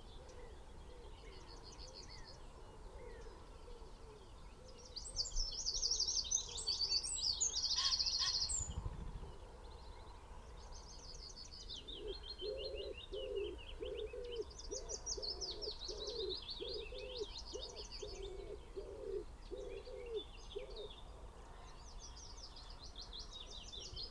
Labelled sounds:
Willow Warbler (Phylloscopus trochilus)
- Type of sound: song